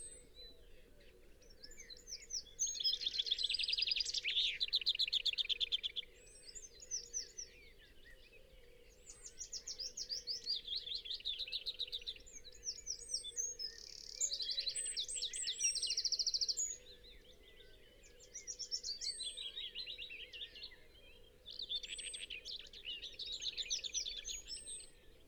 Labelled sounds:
Lesser Whitethroat (Curruca curruca)
- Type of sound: song
- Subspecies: curruca
- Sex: male
- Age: adult
- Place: Ryedale District (near Helperthorpe), North Yorkshire, England, United Kingdom
- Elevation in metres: 80
- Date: 2020-04-29 05:41
- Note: Lesser whitethroat song... dpa 4060s in a parabolic to MixPre3 ... not edited ... background noise